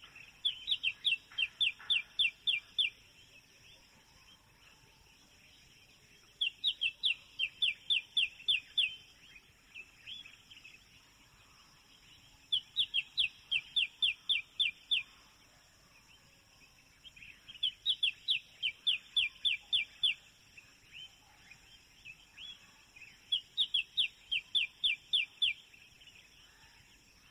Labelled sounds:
Splendid Sunbird (Cinnyris coccinigastrus)
- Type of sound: song